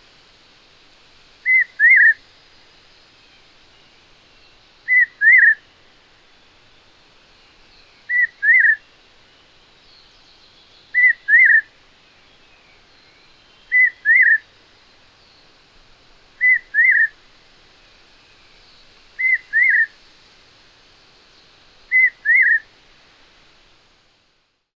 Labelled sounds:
Large Hawk-Cuckoo (Hierococcyx sparverioides)